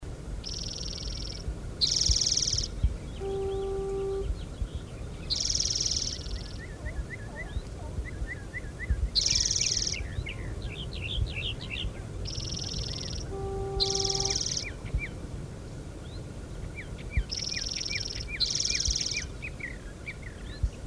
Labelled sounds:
Spotted Towhee (Pipilo maculatus)
- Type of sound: song
- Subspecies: megalonyx
- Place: Point Loma, San Diego, California, United States
- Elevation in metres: 100
- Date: 1995-05-24
- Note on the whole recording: counter-singing